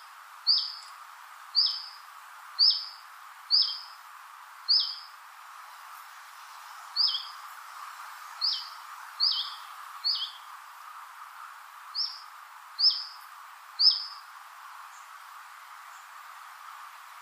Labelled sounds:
Common Chiffchaff (Phylloscopus collybita)
- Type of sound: call